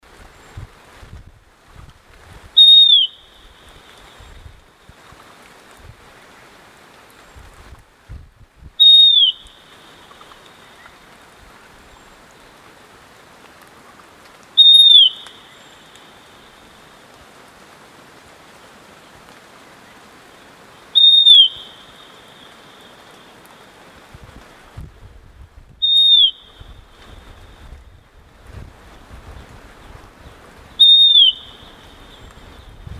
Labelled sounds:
Long-billed Wren-Babbler (Napothera malacoptila)
- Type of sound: song
- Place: Bompu Camp, Eaglenest, Arunachal Pradesh, India
- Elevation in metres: 1900
- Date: 2017-05-05 17:00